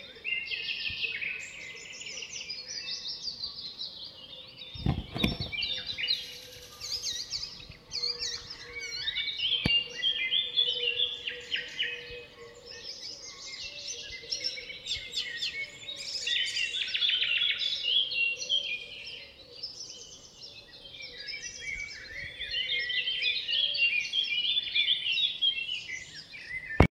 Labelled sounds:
Icterine Warbler (Hippolais icterina)
- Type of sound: song